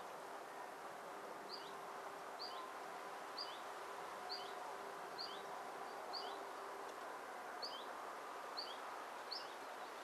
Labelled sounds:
Common Chiffchaff (Phylloscopus collybita)